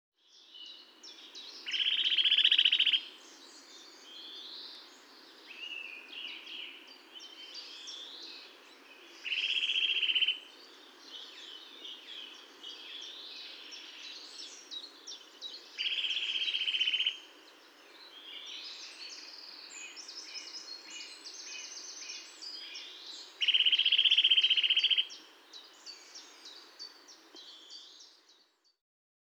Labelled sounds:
Eurasian Nuthatch (Sitta europaea)
- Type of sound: song
- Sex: male
- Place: Grimault, Yonne, Burgandy, France
- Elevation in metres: 190
- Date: 2006-04-04